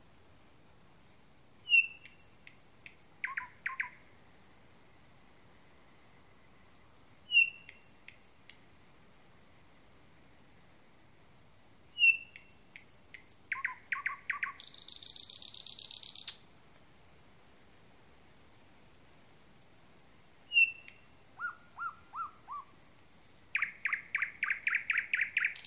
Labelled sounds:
Thrush Nightingale (Luscinia luscinia)
- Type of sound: song